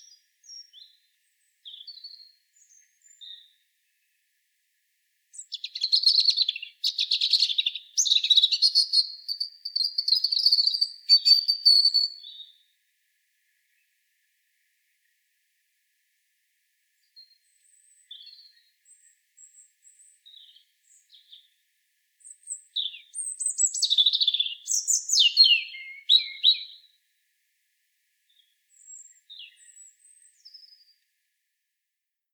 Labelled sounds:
European Robin (Erithacus rubecula)
- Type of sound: song